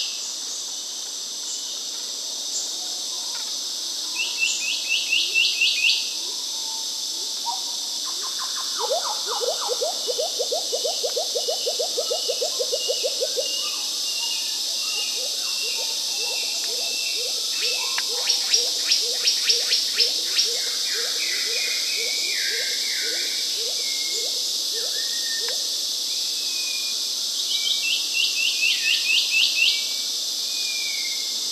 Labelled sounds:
Biak Black Flycatcher (Myiagra atra)